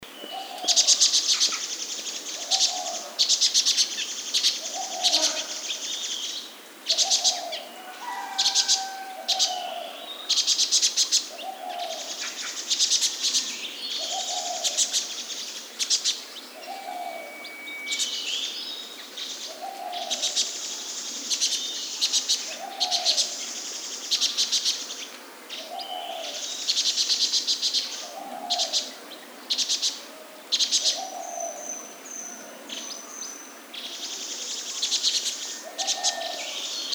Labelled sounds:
Vinous-throated Parrotbill (Sinosuthora webbiana)
- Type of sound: call
- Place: near Dongzhai Nature Reserve, Henan Province, China
- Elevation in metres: 120
- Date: 2014-06-16 11:36